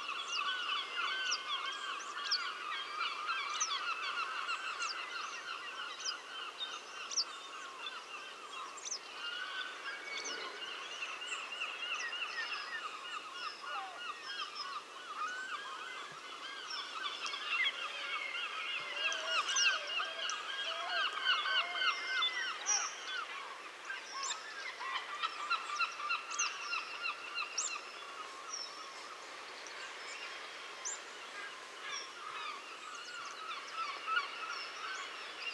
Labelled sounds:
Western Yellow Wagtail (Motacilla flava)
- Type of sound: flight call